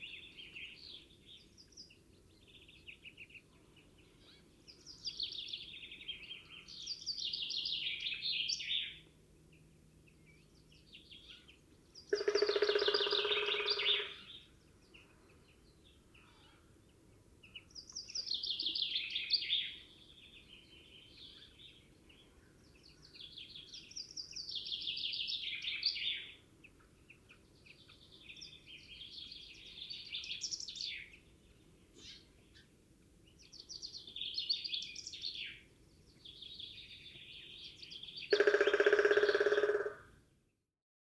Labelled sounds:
Black Woodpecker (Dryocopus martius)